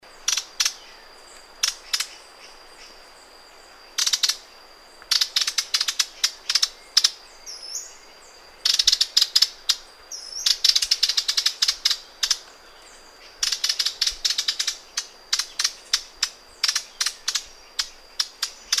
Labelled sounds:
Moustached Wren (Pheugopedius genibarbis)
- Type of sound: alarme
- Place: Mata do Pau Ferro, Areia-PB, Paraíba, Brazil
- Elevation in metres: 550
- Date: 2014-10-14 06:30
- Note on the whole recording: remarks:2 indivíduos visualizados; perch-height:1.5m; distance to observer:3m; habitat:Mata Atlântica; recorder:Sony PCM-M10; microphone:Sennheiser ME-066; volume setting:??; weather:Ensolarado